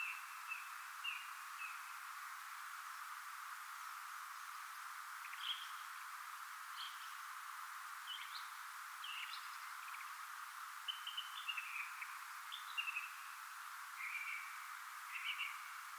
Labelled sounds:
Song Thrush (Turdus philomelos)
- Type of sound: song